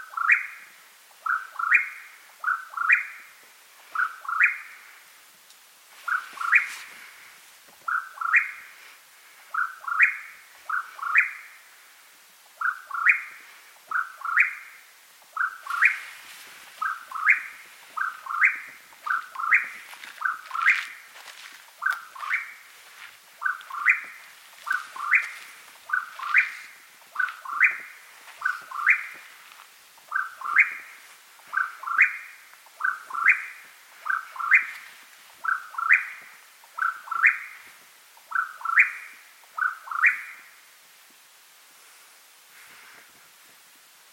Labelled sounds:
Mexican Whip-poor-will (Antrostomus arizonae)
- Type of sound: song